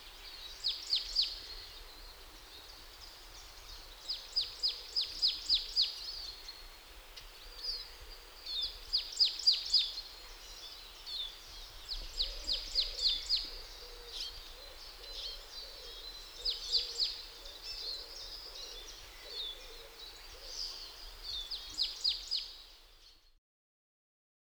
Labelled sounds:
Marsh Tit (Poecile palustris)
- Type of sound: song